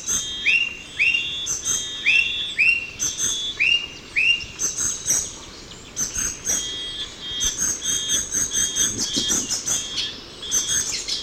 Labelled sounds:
Ochre-breasted Tanager (Chlorothraupis stolzmanni)
- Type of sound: dawn song